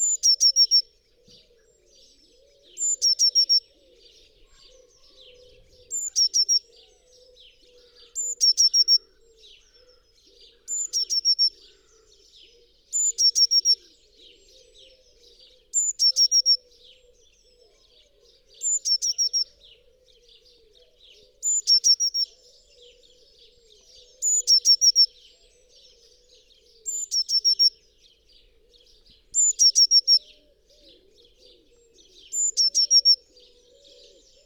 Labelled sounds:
Eurasian Blue Tit (Cyanistes caeruleus)
- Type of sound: call